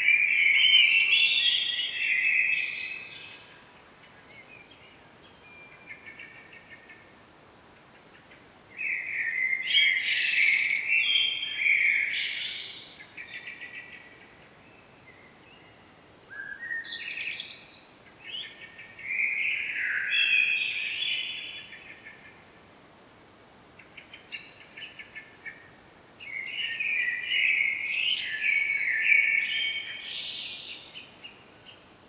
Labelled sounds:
Common Blackbird (Turdus merula)